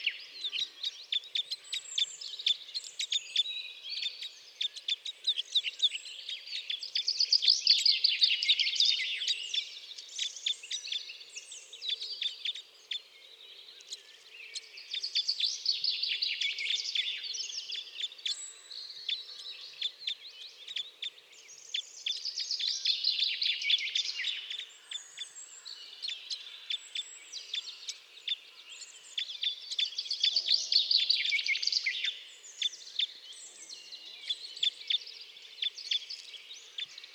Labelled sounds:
Red Crossbill (Loxia curvirostra)